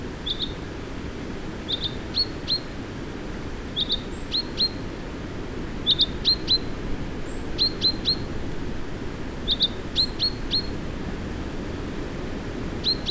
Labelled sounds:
Common Chaffinch (Fringilla coelebs)
- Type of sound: song
- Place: Dervaig, Argyll and Bute, Scotland, United Kingdom
- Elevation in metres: 0
- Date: 2013-04-18 15:03
- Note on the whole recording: Chaffinch call ... not filtered ... parabolic ... v.windy